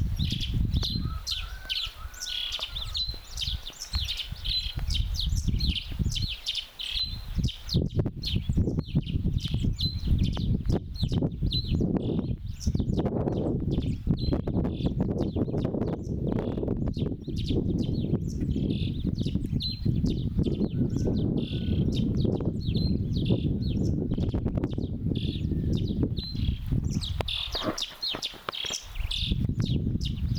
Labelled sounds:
Cape Sparrow (Passer melanurus)
- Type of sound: call